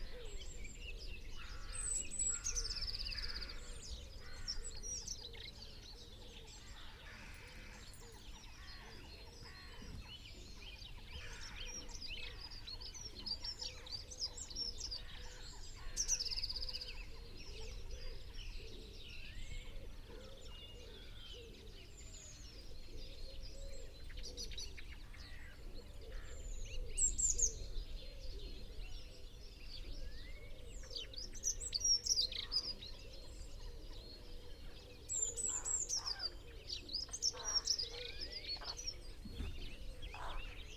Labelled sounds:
Eurasian Blue Tit (Cyanistes caeruleus)
- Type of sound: call